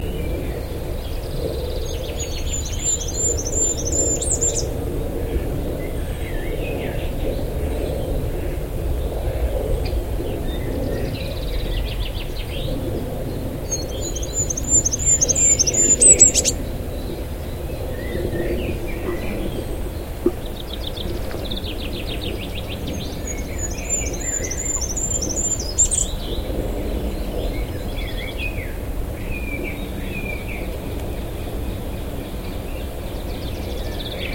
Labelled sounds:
Goldcrest (Regulus regulus)
- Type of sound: song
- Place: Kijfhoek, Meijendel, Zuid-Holland, Netherlands
- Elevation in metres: 0
- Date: 2012-05-20 10:30